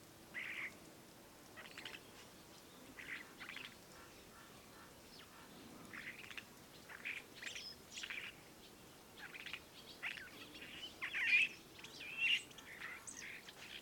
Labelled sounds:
Common Starling (Sturnus vulgaris)
- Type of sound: call
- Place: Gmina Krzemieniewo (near Bojanice), leszczyński, Wielkopolskie, Poland
- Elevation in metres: 100
- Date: 2022-08-12 09:05